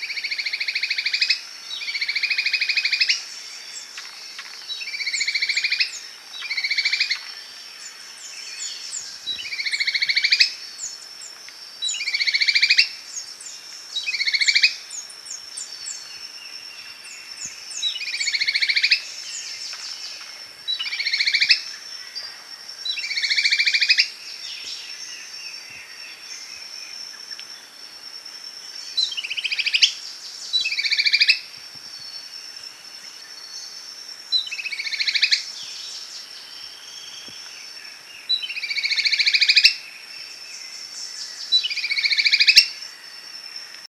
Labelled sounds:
White-throated Spadebill (Platyrinchus mystaceus)
- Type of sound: song